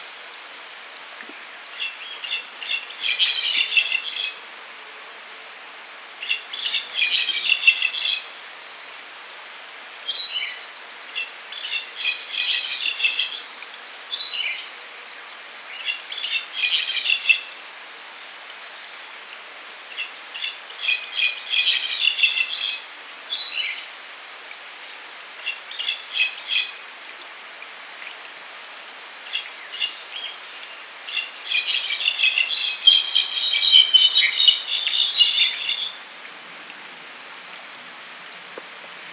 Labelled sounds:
Brown-backed Solitaire (Myadestes occidentalis)
- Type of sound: song